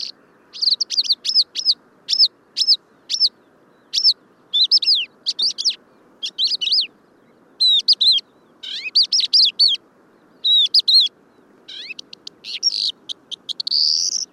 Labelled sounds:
Calandra Lark (Melanocorypha calandra)
- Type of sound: song